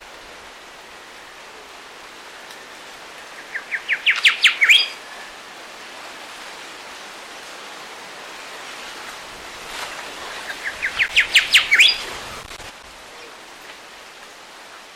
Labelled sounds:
Yellow-throated Whistler (Pachycephala macrorhyncha)
- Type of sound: song
- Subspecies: compar
- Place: Leti Moa Lakor, Maluku Barat Daya, Maluku, Indonesia
- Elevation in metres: 90
- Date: 2014-10-14 14:30